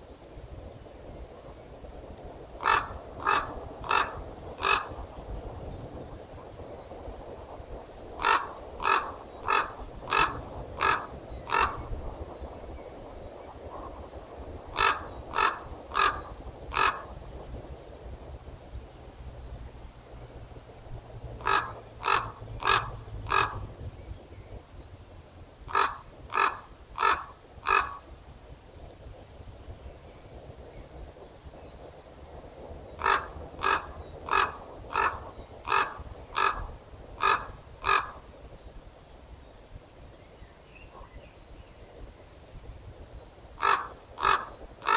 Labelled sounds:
Northern Raven (Corvus corax)
- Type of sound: call